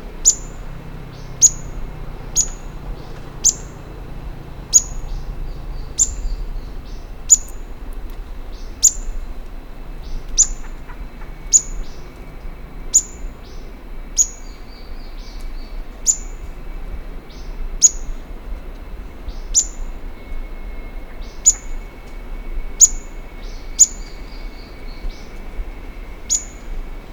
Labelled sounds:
Plain Xenops (Xenops minutus)
- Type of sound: call